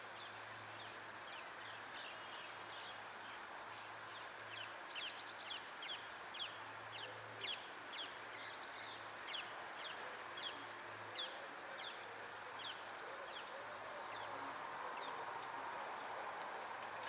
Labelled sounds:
Rose-ringed Parakeet (Psittacula krameri)
- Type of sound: call, flight call
- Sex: male
- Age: adult
- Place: Brederolaan, Eindhoven, Noord-Brabant, Netherlands
- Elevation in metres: 20
- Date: 2023-02-02 15:50